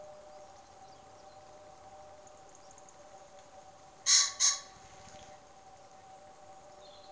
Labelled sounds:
Common Pheasant (Phasianus colchicus)
- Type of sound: song
- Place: Arrondissement de Chinon (near Neuvy-le-Roi), Indre-et-Loire, Centre-Val de Loire, France
- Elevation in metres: 100
- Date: 2023-03-07 07:00